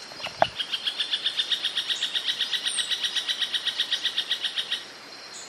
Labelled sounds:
Little Woodpecker (Veniliornis passerinus)
- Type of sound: song
- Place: Itabirito, Minas Gerais, Brazil
- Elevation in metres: 850
- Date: 2013-04-25 10:00